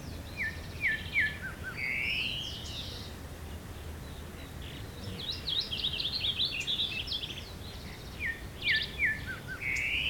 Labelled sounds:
Southern Yellowthroat (Geothlypis velata)
- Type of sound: song